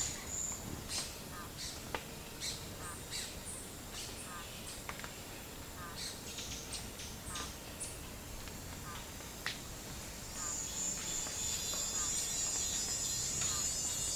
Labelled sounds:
Red-legged Honeycreeper (Cyanerpes cyaneus)